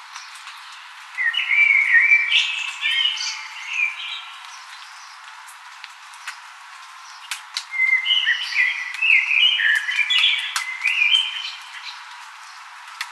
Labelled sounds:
Common Blackbird (Turdus merula)
- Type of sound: song